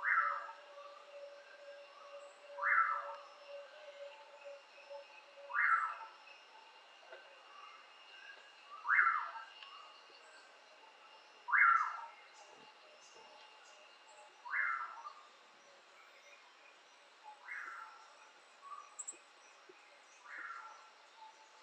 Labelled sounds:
Tawny-bellied Screech Owl (Megascops watsonii)
- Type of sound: song